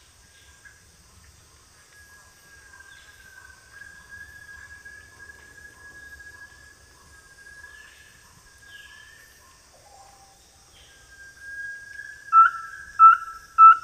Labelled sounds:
Rusty-belted Tapaculo (Liosceles thoracicus)
- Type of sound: song